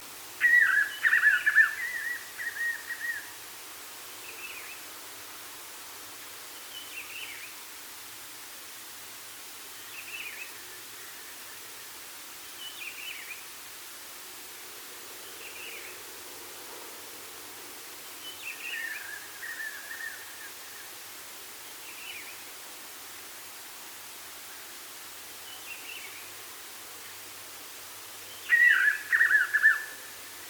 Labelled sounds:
Caatinga Puffbird (Nystalus maculatus)
- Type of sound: song
- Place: Alto Araguaia, Mato Grosso, Brazil
- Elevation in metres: 850
- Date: 2013-08-21 07:11